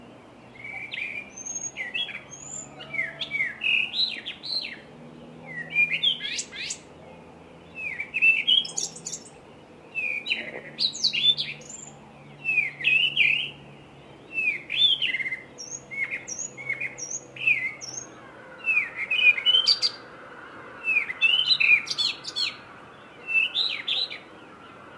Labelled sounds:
Cape Robin-Chat (Cossypha caffra)
- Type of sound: song
- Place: Grahamstown, Western District, Eastern Cape, South Africa
- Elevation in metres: 600
- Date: 2017-08-29 06:30
- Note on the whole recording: Bird heard singing in the dawn chorus from a tree in a suburban garden at the end of winter